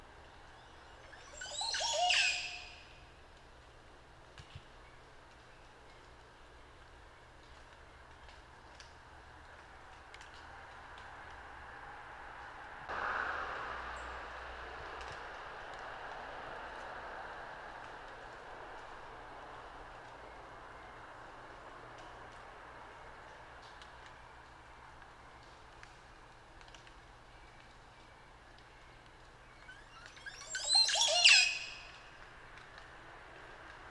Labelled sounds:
Montezuma Oropendola (Psarocolius montezuma)
- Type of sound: song
- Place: Xalapa-Enríquez, Xalapa, Veracruz, Mexico
- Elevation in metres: 1400
- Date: 2021-01-16 07:00
- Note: wiltronics mono amplified TAscam Dr05